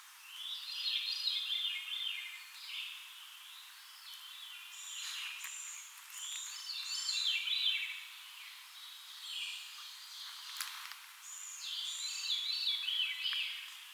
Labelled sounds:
Veery (Catharus fuscescens)
- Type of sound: song
- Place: Great SWamp NWR, Morris County, New Jersey, United States
- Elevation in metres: 70
- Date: 2022-06-03 08:00